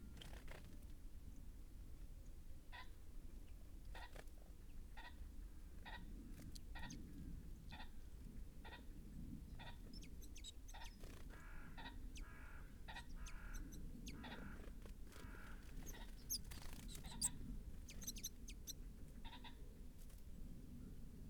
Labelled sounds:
Eurasian Blue Tit (Cyanistes caeruleus)
- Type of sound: call